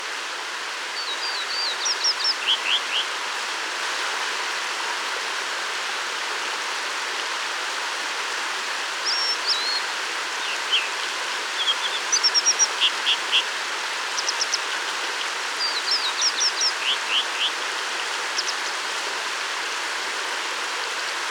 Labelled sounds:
Brown Dipper (Cinclus pallasii)
- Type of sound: song
- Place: Qijiawan River, Taiwan
- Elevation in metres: 1900
- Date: 2020-01-20 16:00
- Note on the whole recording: Singing on a rock around its nest